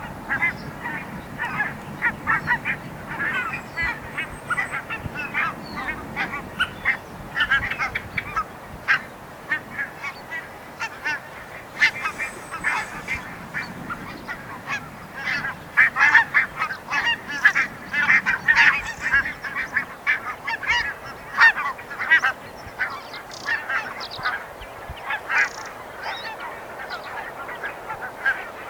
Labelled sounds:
Barnacle Goose (Branta leucopsis)
- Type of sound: call
- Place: Gedser, Gedser bird observatory and ringing station (GFU), Denmark
- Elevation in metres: 4
- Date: 2010-10-17 07:57